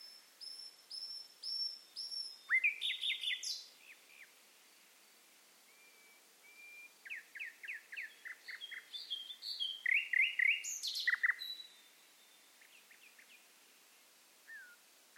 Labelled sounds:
Common Nightingale (Luscinia megarhynchos)
- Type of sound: song